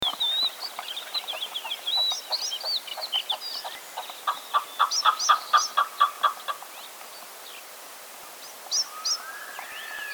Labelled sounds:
Chukar Partridge (Alectoris chukar)
- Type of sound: song
- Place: Baga Bogt, Baruunbayan-Ulaan, Övörkhangai, Mongolia
- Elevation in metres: 2450
- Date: 2017-05-27 07:09